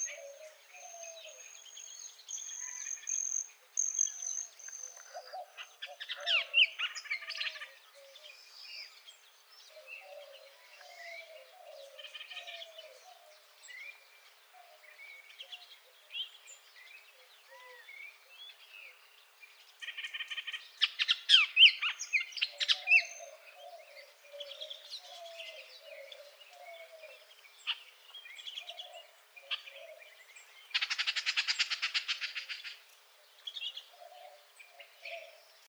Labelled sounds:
Bullock's Oriole (Icterus bullockii)